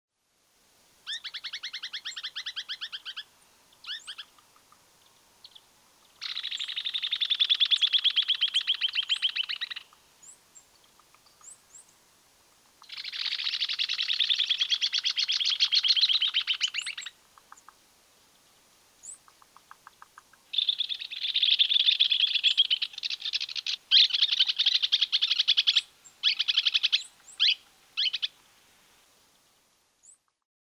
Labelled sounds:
Crested Hornero (Furnarius cristatus)
- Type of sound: call, song
- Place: Alrededores San Jose de Las Salinas, Cordoba, Argentina